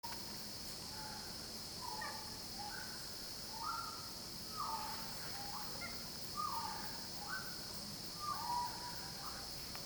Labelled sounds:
Mindoro Hornbill (Penelopides mindorensis)
- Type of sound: call
- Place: Puerto Galera, Oriental Mindoro, MIMAROPA, Philippines
- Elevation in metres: 340
- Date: 2016-10-09 06:00
- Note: 2 and 5 sec